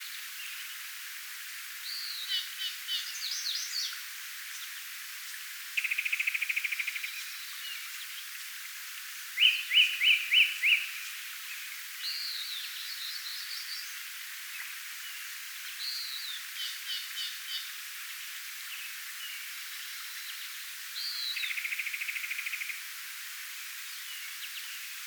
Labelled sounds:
Yellow-breasted Chat (Icteria virens)
- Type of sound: song
- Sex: male
- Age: adult
- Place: Bake Oven Creek, Maupin, Wasco County, Oregon, United States
- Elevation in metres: 280
- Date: 2020-06-11 14:30